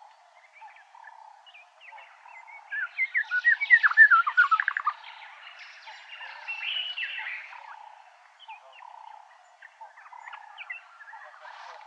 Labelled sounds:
Rockrunner (Achaetops pycnopygius)
- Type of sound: song